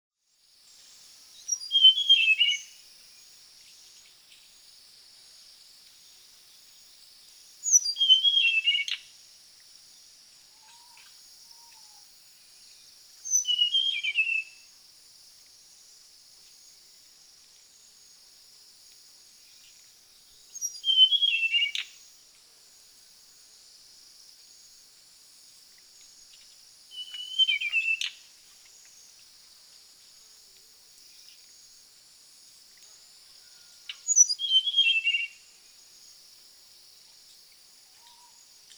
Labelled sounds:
Banggai Jungle Flycatcher (Cyornis pelingensis)
- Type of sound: song
- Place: Kokolomboi, Peleng - above village, Indonesia
- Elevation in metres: 900
- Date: 2019-12-29 10:00
- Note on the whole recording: Songs in response to playback from a bird perched at mid-height in tall forest